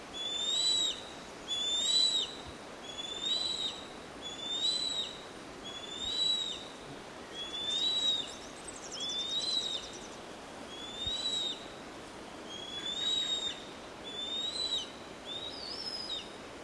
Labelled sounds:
African Harrier-Hawk (Polyboroides typus)
- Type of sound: flight call